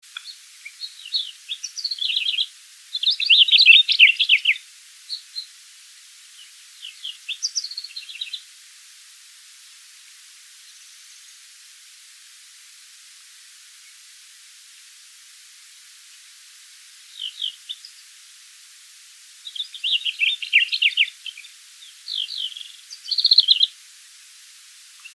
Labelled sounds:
Cassin's Finch (Haemorhous cassinii)
- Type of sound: song
- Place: Geneva, Jefferson County, Oregon, United States
- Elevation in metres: 850
- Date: 2018-06-09 10:19